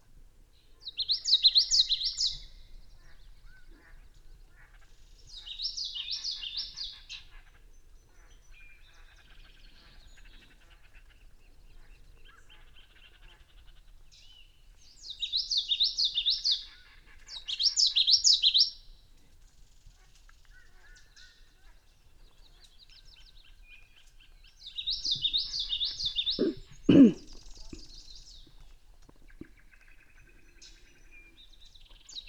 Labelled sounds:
Common Yellowthroat (Geothlypis trichas)
- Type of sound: song